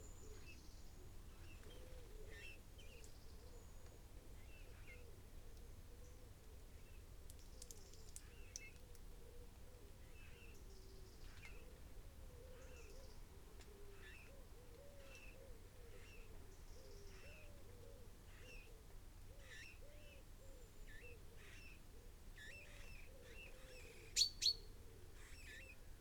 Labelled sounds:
Eurasian Bullfinch (Pyrrhula pyrrhula)
- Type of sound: call
- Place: Ryedale District (near West Lutton), North Yorkshire, England, United Kingdom
- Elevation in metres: 100
- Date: 2015-09-14 07:46
- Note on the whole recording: Bullfinch calls ... not filtered ... parabolic ... family party of five